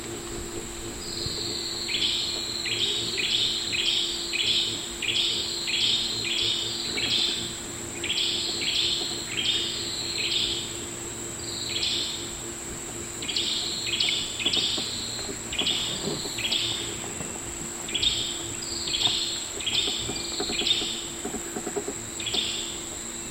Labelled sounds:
Ashy Tailorbird (Orthotomus ruficeps)
- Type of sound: call
- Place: Menanggol tributary, Lower Kinabatangan River, Sabah, Borneo, Malaysia
- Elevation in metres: 10
- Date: 2013-08-21 08:00